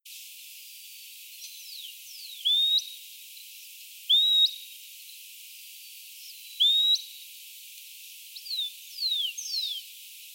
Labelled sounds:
Streak-throated Bush Tyrant (Myiotheretes striaticollis)
- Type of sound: call
- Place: Cajamarca, Tolima, Colombia
- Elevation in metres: 2900
- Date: 2013-03-23 08:30
- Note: Ref: OHM365. Un individuo posado en arbusto en potrero